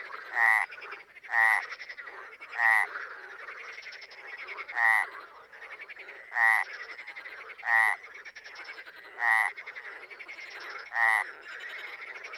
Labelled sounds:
Mediterranean Tree Frog (Hyla meridionalis)
- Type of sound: advertisement call